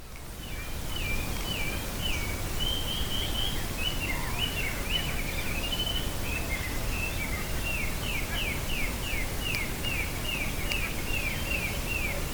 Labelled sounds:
Bearded Scrub Robin (Cercotrichas quadrivirgata)
- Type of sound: song
- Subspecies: quadrivirgata
- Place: Masuku Lodge, Choma, Southern, Zambia
- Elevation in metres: 1200
- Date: 2013-03-05 06:45
- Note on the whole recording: Singing in dense thickets. With C. Spottiswoode & students